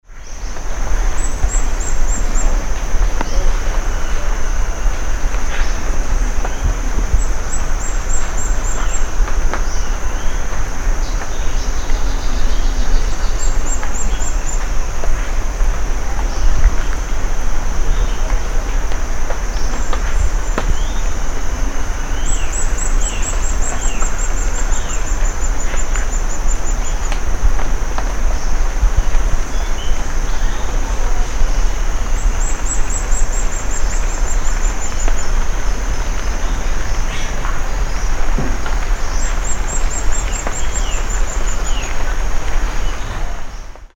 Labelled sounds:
Fine-barred Piculet (Picumnus subtilis)
- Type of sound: song?
- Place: Amazonia Lodge, Alto Madre de Dios, Peru
- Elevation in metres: 550
- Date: 2009-04-14 07:55
- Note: Male (some songs in agressive response to individual in BG?)